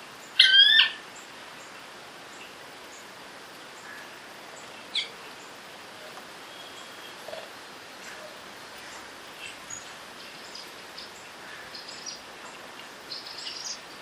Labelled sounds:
Narrow-billed Woodcreeper (Lepidocolaptes angustirostris)
- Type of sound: call, song
- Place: Reserva do Setor Sítio de Recreio Caraíbas-Goiânia, Goiás, Brazil
- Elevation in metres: 750
- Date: 2019-08-08 15:00